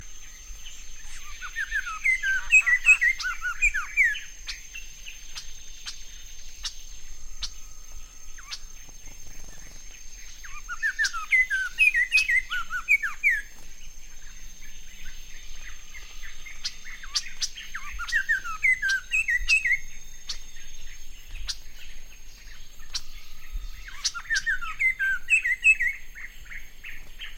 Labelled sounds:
Rwenzori Hill Babbler (Sylvia atriceps)
- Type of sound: song
- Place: Kahuzi-Biega National Park, Mount Bugulumiza, Congo (Democratic Republic)
- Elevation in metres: 2400
- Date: 2012-04-24
- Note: Some single-bird songs, some duets. Natural vocalization. Seen